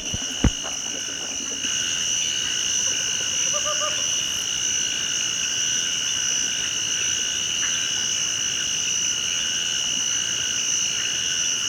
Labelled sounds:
Tropical Screech Owl (Megascops choliba)
- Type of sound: song